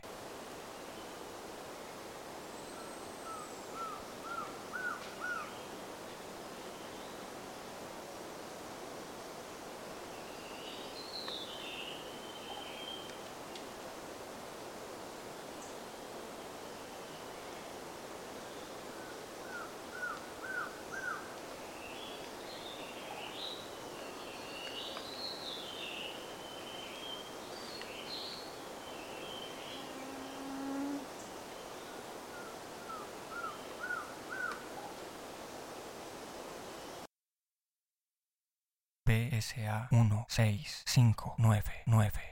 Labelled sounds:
Masked Trogon (Trogon personatus)
- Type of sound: song
- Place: Huila, San Agustín, Reserva Los Yalcones, El Palmar. Interfluvio Quebrada El Palmar - Rio Balseros, Colombia
- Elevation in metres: 2500
- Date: 2005-08-15